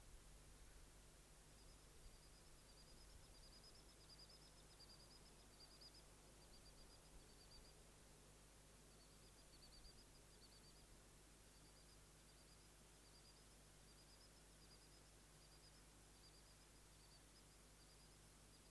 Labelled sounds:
Common Sandpiper (Actitis hypoleucos)
- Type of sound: call
- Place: Rùm, Highland Council, Scotland, United Kingdom
- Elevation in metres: 10
- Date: 2021-04-25 02:05